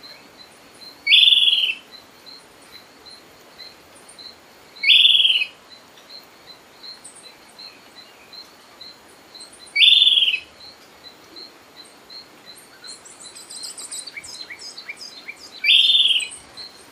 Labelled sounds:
Short-crested Flycatcher (Myiarchus ferox)
- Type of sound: song
- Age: adult
- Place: Chapadão do Céu, Chapadão do Céu, Goiás, Brazil
- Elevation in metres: 850
- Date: 2019-11-15 16:30